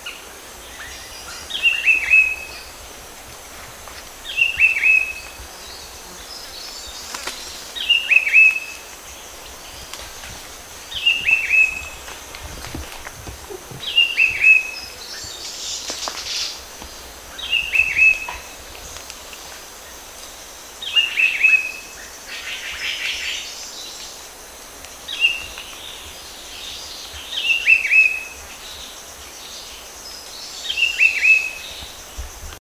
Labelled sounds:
Red-tailed Vanga (Calicalicus madagascariensis)
- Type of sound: song